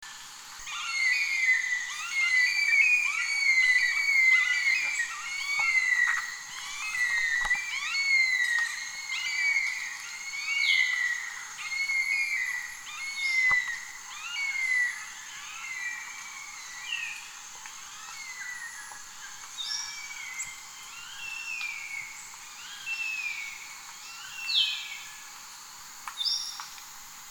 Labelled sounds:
Slate-colored Hawk (Buteogallus schistaceus)
- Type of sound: call
- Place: Purus River, Boca do Acre, State of Amazonas, Brazil
- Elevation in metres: 150
- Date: 2017-07-22 08:00